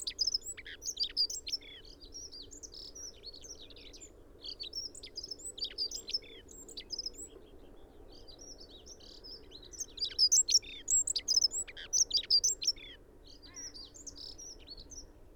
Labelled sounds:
Dunnock (Prunella modularis)
- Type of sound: song